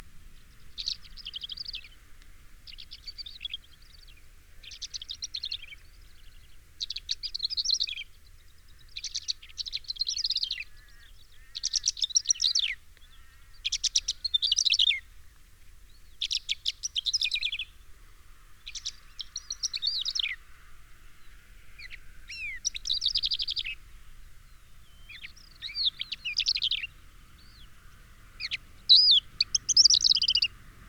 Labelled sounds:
Greater Short-toed Lark (Calandrella brachydactyla)
- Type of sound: song
- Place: Fiume Sinni (MT), Italy
- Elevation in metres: 70
- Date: 2017-06-01 06:30